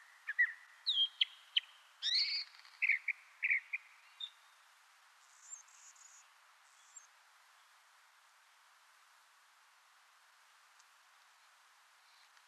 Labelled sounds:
California Thrasher (Toxostoma redivivum)
- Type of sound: song